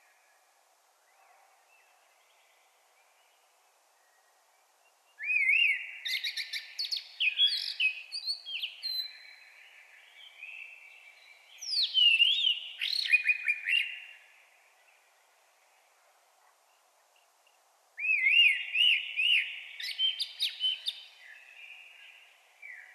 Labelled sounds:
Chinese Blackbird (Turdus mandarinus)